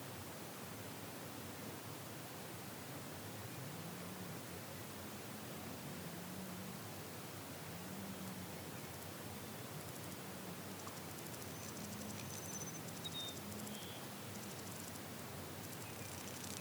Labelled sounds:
Cassin's Sparrow (Peucaea cassinii)
- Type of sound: song